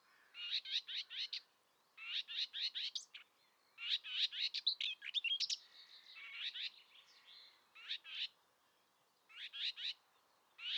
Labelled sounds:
Common Whitethroat (Curruca communis)
- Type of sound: alarm call
- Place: Villepreux, Yvelines, Île-de-France, France
- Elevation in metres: 80
- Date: 2020-04-07 07:00